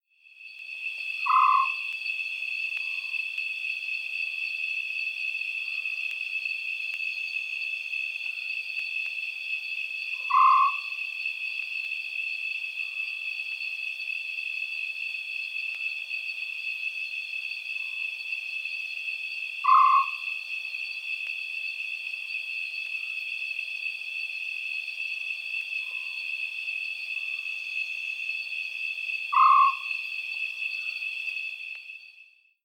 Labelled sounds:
Arabian Scops Owl (Otus pamelae)
- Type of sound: song
- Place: Ayn Hamran, Dhofar Governorate, Oman
- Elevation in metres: 110
- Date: 2017-11-23 22:00
- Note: Bird perched at ~4 meters above the ground, in a dense wood. At least 5 other birds calling in the same area. Recording equipment : Olympus LS-12 + Sennheiser ME66 Sound editing : Light high pass filtering (500Hz) with Audacity